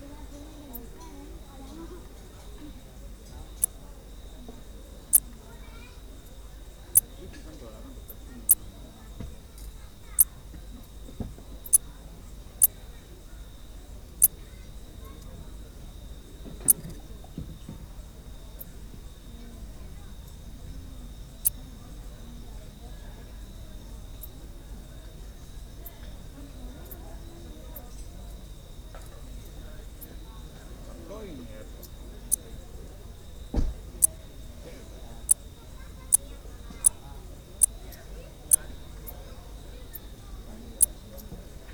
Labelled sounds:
Cyclades Marbled Bush-cricket (Eupholidoptera kykladica)
- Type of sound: calling song